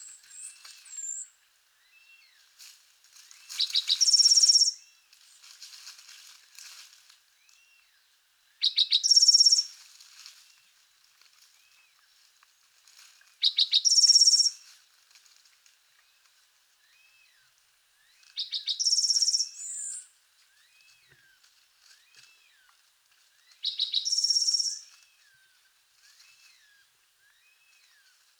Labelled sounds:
Spotted Towhee (Pipilo maculatus)
- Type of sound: song